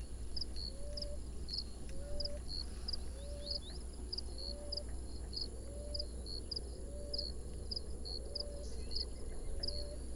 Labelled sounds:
Common Ground Dove (Columbina passerina)
- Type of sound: song